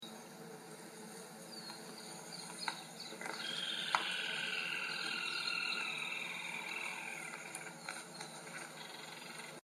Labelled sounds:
Ruddy Crake (Laterallus ruber)
- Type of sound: call
- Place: Macuspana Municipality, Tabasco, Mexico
- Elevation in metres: 0
- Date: 2015-09-05 10:00
- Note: Not modified. Habitat: freshwater marsh. Behaviour: I was standing in the road, there was traffic. Recording made with an iphone. Strange call or sound heard at the end